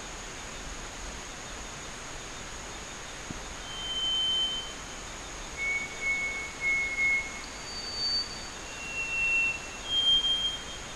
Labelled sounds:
Rufous-throated Solitaire (Myadestes genibarbis)
- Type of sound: song